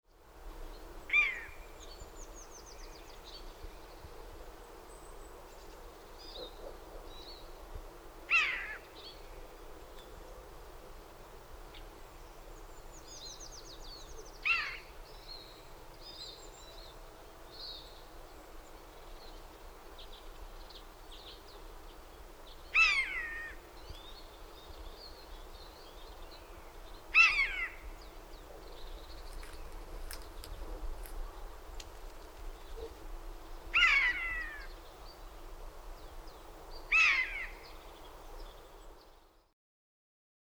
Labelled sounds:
Eurasian Jay (Garrulus glandarius)
- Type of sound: call, imitation
- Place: Gmina Lipowiec Kościelny, mławski, mazowieckie, Poland
- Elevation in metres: 160
- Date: 2017-03-08 09:00